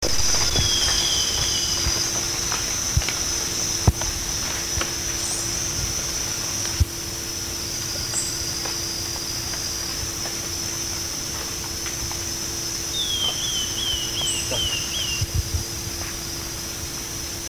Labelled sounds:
Chestnut-crowned Becard (Pachyramphus castaneus)
- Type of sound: song
- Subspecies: saturatus
- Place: Gareno Lodge, 80km east of Tena, Napo, Ecuador
- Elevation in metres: 400
- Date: 2007-02-27 11:00